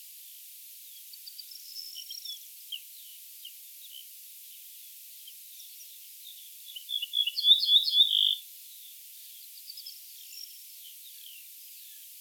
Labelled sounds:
Ortolan Bunting (Emberiza hortulana)
- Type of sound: song